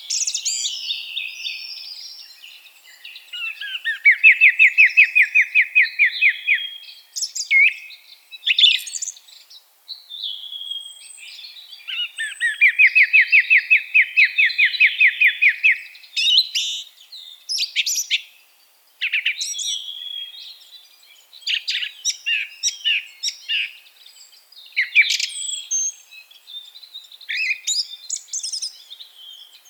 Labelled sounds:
Song Thrush (Turdus philomelos)
- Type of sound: song